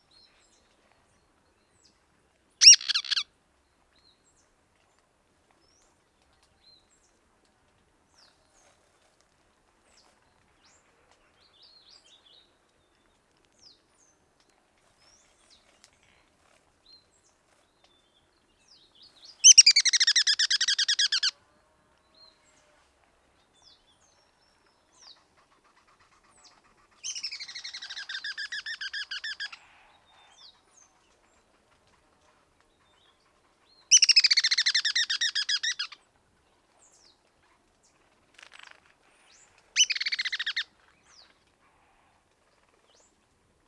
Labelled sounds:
Black-crested Tit-Tyrant (Anairetes nigrocristatus)
- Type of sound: call